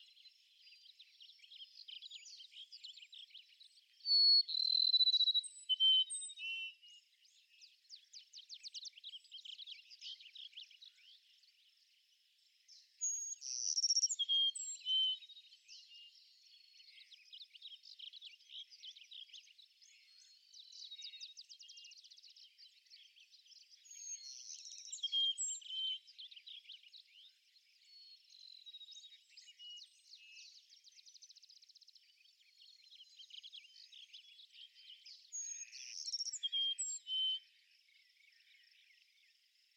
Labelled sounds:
Cassin's Sparrow (Peucaea cassinii)
- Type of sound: song